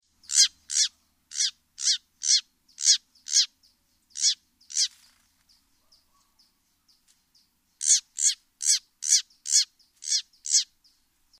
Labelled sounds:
Rufous-browed Wren (Troglodytes rufociliatus)
- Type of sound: call
- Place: Unión Reforma, San Marcos, Guatemala
- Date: 2024-02-15 06:00